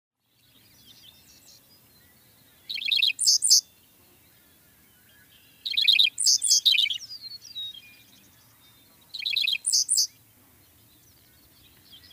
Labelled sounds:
Dickcissel (Spiza americana)
- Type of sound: song
- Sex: male
- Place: Quivira NWR, Stafford County, Kansas, United States
- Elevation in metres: 550
- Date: 2015-05-24 10:45